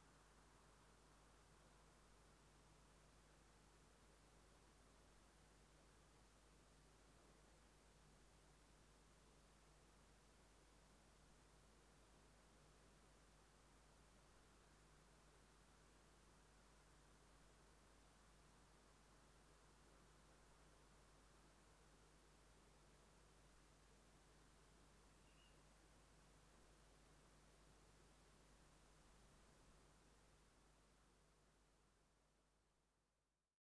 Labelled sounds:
Water Rail (Rallus aquaticus)
- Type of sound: nocturnal flight call